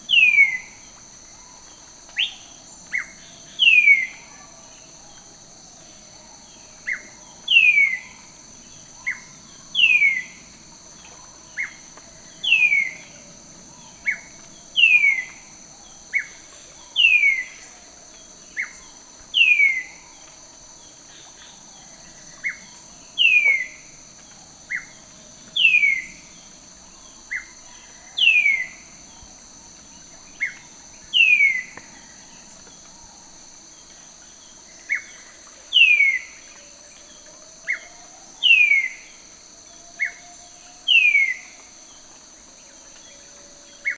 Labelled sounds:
Horsfield's Babbler (Malacocincla sepiaria)
- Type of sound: song